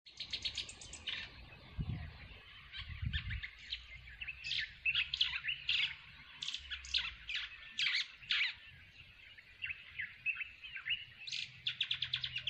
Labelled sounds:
White-browed Sparrow-Weaver (Plocepasser mahali)
- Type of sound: song
- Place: Mandegee farm, oloitoktok, Kenya
- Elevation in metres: 1500
- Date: 2020-12-11 5:50